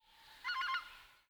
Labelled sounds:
Greater White-fronted Goose (Anser albifrons)
- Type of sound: flight call
- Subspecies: albifrons
- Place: Kivilõppe, Viljandi Parish, Viljandi maakond, Estonia
- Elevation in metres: 40
- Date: 2019-04-22 06:30